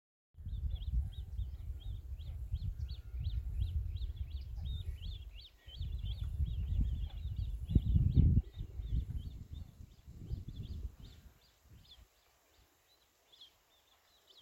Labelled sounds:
Great Crested Grebe (Podiceps cristatus)
- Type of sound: begging call
- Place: Casali del Manco (near Neto di Monaco), Province of Cosenza, Calabria, Italy
- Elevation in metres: 1300
- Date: 2021-09-02 17:32